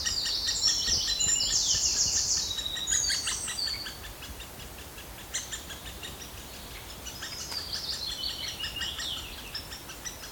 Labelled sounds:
Great Spotted Woodpecker (Dendrocopos major)
- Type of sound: begging call